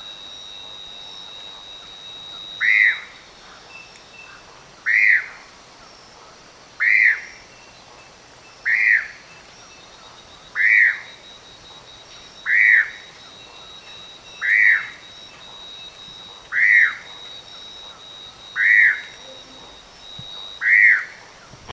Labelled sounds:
Blackish Nightjar (Nyctipolus nigrescens)
- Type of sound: song